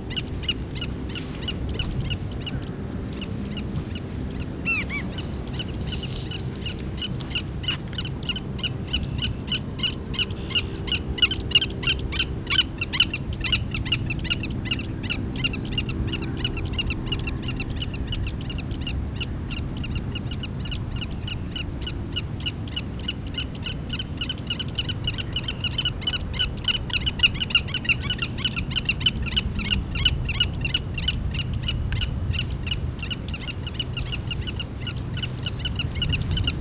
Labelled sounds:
Willet (Tringa semipalmata)
- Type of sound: alarm call